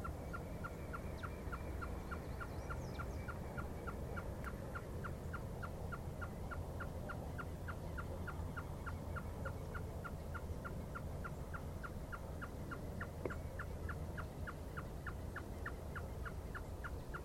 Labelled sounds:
Marsh Tapaculo (Scytalopus iraiensis)
- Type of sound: song
- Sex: male
- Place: 15 km east of São Jose dos Pinhais, Paraná, Brazil
- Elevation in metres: 900
- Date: 2012-05-11 07:03
- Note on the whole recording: Distance to mic. 9m